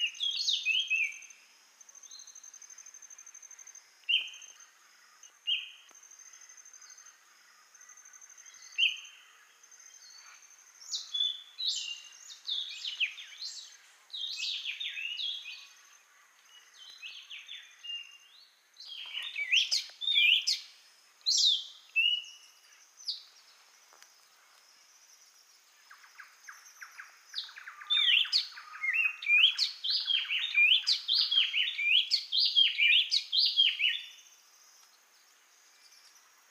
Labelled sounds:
Fawn-breasted Wren (Cantorchilus guarayanus)